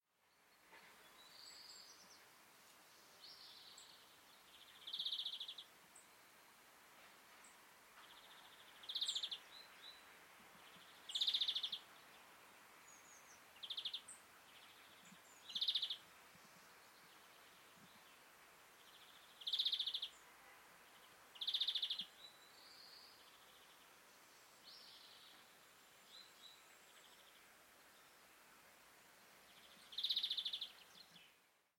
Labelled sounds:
European Greenfinch (Chloris chloris)
- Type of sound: song
- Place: Peille, Alpes-Maritimes, Provence-Alpes-Côte d'Azur, France
- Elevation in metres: 650
- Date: 2015-05-02 09:00